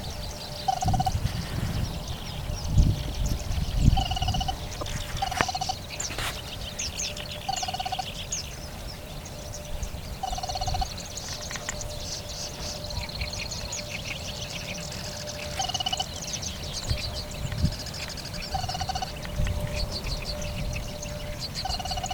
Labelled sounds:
Band-bellied Crake (Zapornia paykullii)
- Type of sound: song